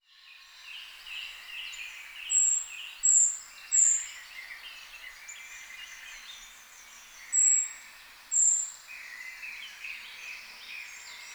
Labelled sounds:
Eurasian Treecreeper (Certhia familiaris)
- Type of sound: dawn song
- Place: Northaw, Herts, United Kingdom
- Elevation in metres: 120
- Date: 2024-03-20 05:53